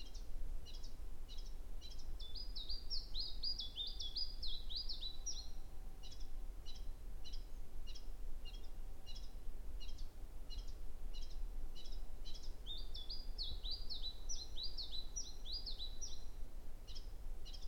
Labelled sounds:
Common Chiffchaff (Phylloscopus collybita)
- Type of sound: song